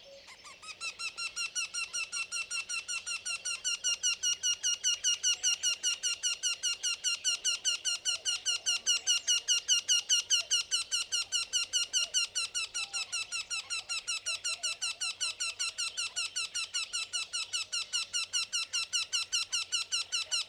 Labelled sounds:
Eurasian Wryneck (Jynx torquilla)
- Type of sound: song